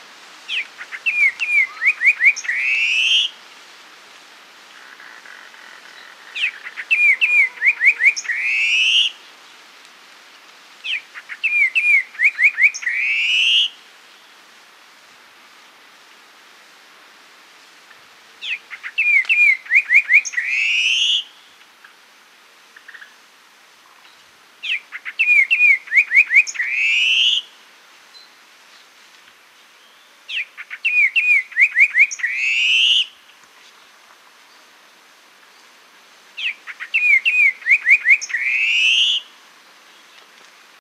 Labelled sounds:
Blue-grey Saltator (Saltator coerulescens)
- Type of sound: song